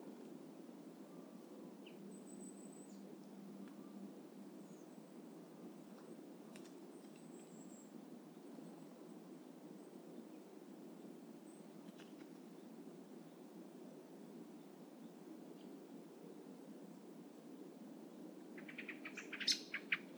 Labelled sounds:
Marsh Tit (Poecile palustris)
- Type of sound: call